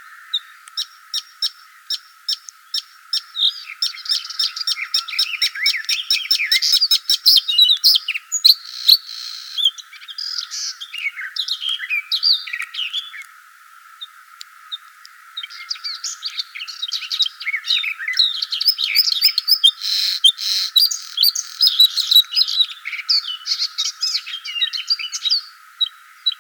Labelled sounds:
Bluethroat (Luscinia svecica)
- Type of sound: song